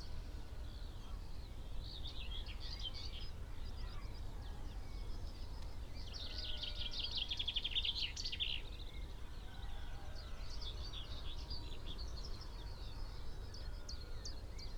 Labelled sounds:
Common Chiffchaff (Phylloscopus collybita)